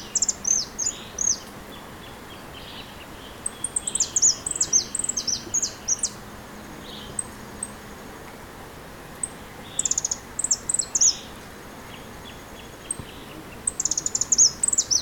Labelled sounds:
Saffron Finch (Sicalis flaveola)
- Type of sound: song